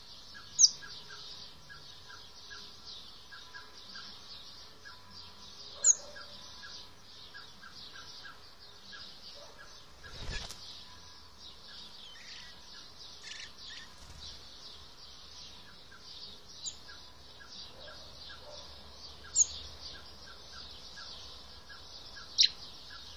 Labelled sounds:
Common Blackbird (Turdus merula)
- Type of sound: begging while receiving food, wingfluttering sound
- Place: Coria del Río, Sevilla, Andalucía, Spain
- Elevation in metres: 20
- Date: 2015-06-04 13:00